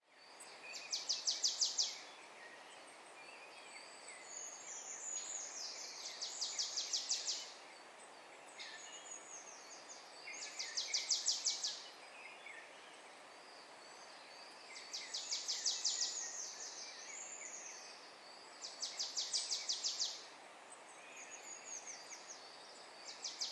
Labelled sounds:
Marsh Tit (Poecile palustris)
- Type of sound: song
- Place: Stolowe Mts NP (near Radków), Kłodzko County, Lower Silesian Voivodeship, Poland
- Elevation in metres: 500
- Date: 2024-03-01 07:00